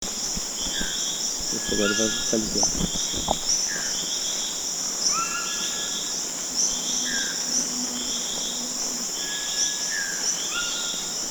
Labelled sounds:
White-throated Toucan (Ramphastos tucanus)
- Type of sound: song
- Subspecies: cuvieri
- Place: Cujubim, Rondônia, Brazil
- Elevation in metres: 110
- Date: 2014-11-05 07:00
- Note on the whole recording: FCF1221 - Fonoteca Casa da Floresta